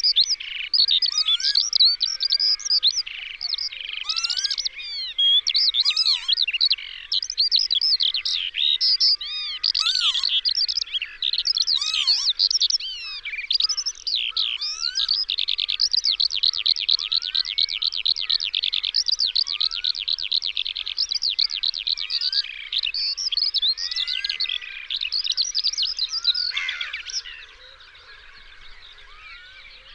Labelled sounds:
Eurasian Skylark (Alauda arvensis)
- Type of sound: song